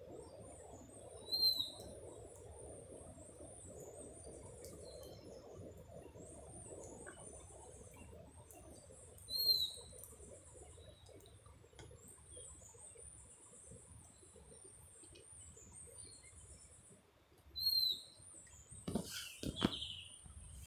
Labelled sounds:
Hooded Antpitta (Grallaricula cucullata)
- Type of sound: song